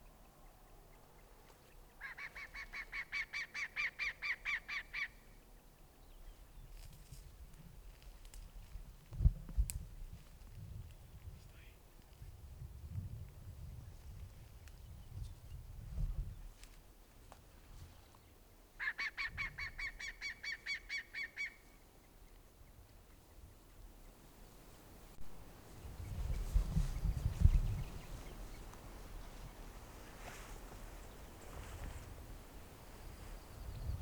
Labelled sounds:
Black-chested Buzzard-Eagle (Geranoaetus melanoleucus)
- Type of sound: flight call
- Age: adult
- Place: Rincón del oso reserve, Vereda Pantano de Arce, Subachoque, Cundinamarca, Colombia
- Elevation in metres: 3200
- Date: 2019-05-04 12:24